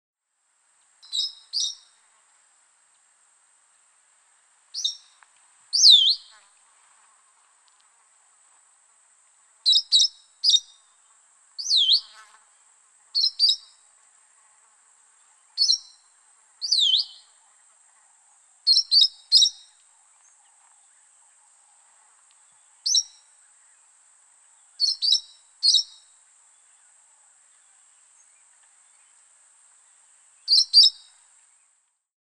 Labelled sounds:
Meyer's Parrot (Poicephalus meyeri)
- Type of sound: call
- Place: Okavango river area, Caprivi strip, Namibia
- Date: 2016-11-17 11:00